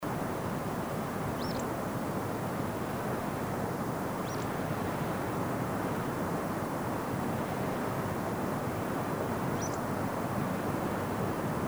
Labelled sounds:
Tufted Tit-Tyrant (Anairetes parulus)
- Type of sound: dawn song
- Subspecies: aequatorialis
- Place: Pasco: near Pariamarca, Peru
- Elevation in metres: 3800
- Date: 1987-02-07